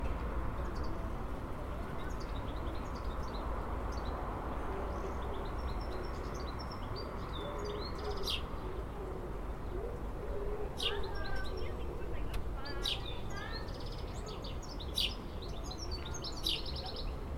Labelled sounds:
European Goldfinch (Carduelis carduelis)
- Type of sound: song
- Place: Baix Camp (near Cambrils), Tarragona, Catalunya, Spain
- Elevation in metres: 20
- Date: 2020-06-28 20:00